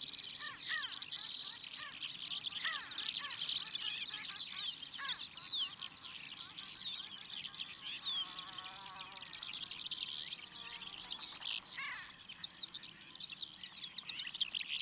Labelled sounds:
Pin-tailed Sandgrouse (Pterocles alchata)